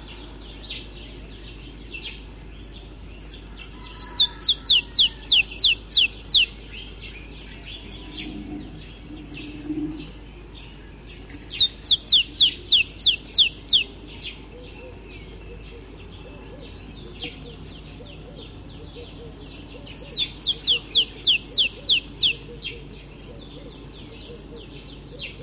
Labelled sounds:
Splendid Sunbird (Cinnyris coccinigastrus)
- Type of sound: song